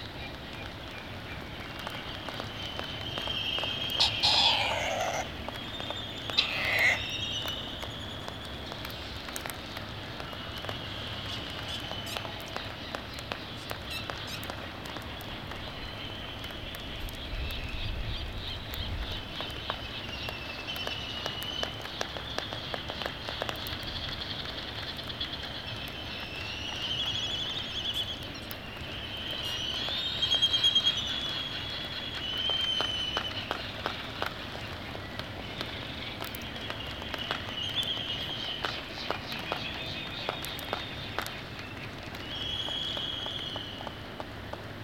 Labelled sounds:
Laysan Albatross (Phoebastria immutabilis)